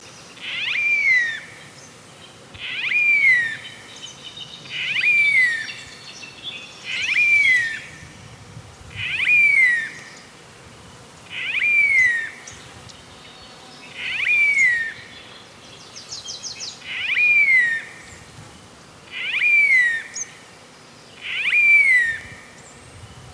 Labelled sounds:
Chestnut-sided Shrike-Vireo (Vireolanius melitophrys)
- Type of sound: song
- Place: Cerro San Felipe (La Cumbre), Oaxaca, Mexico
- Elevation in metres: 2600
- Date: 2001-03-11 09:30
- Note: ID certainty 100%. (Archiv. tape 121 side A track 41 seq. C)